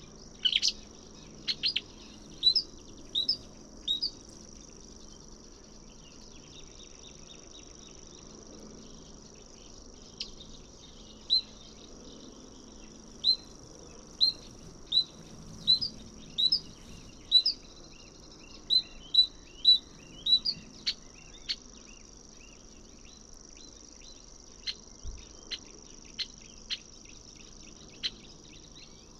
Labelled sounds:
Marsh Warbler (Acrocephalus palustris)